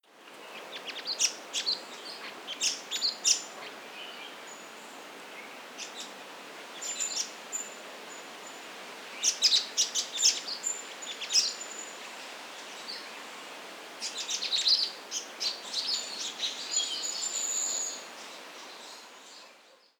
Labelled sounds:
Mascarene Paradise Flycatcher (Terpsiphone bourbonnensis)
- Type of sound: call
- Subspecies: bourbonnensis
- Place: Saint-Philippe, Saint Pierre, France
- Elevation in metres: 70
- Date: 2017-09-27 08:45